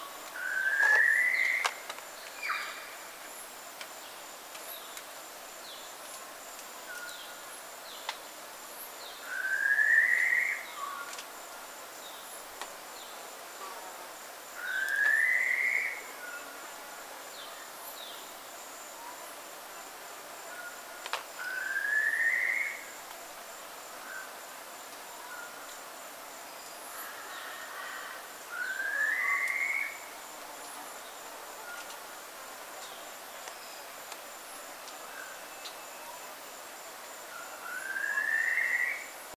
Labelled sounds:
Black-faced Pitta (Pitta anerythra)
- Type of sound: call